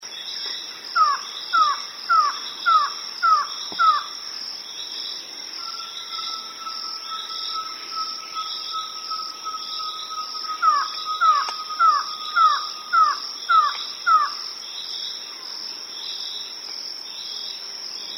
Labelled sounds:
White-shouldered Antshrike (Thamnophilus aethiops)
- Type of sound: song
- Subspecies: juruanus
- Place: Reserva Extrativista Alto Juruá. Pedra Pintada, Brazil
- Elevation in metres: 230
- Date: 1999-09-16 11:13